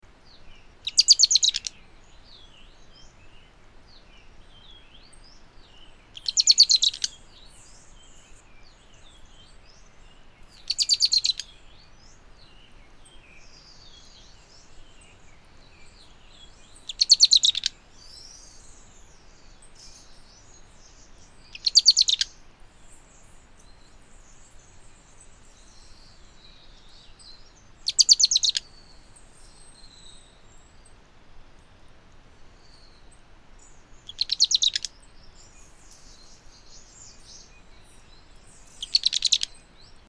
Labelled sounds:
Marcapata Spinetail (Cranioleuca marcapatae)
- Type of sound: song
- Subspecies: marcapatae
- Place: Carrizales, Abra Malaga Area, Cusco, Peru
- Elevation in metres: 3500
- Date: 2011-03-24 08:10
- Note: natural vocalization; from a bird loosely associated with a large mixed flock